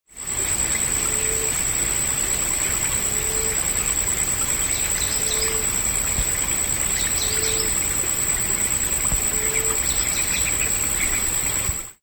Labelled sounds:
Common Emerald Dove (Chalcophaps indica)
- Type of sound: song
- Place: Changbin, Changbin Township, Taitung County, Taiwan
- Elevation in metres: 100
- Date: 2009-05-12 15:30